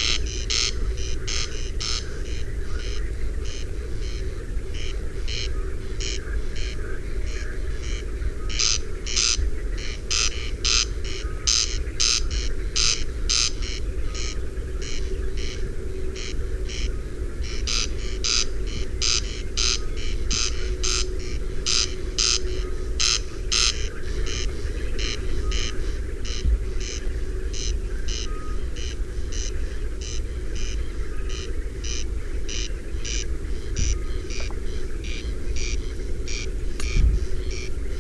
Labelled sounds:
Corn Crake (Crex crex)
- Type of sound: song